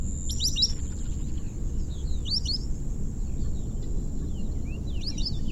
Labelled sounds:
Solitary Sandpiper (Tringa solitaria)
- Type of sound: flight call
- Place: Minatitlan, refineria de SAnta Alejandrina, Veracruz, Mexico
- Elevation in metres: 40
- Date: 2015-07-30 07:30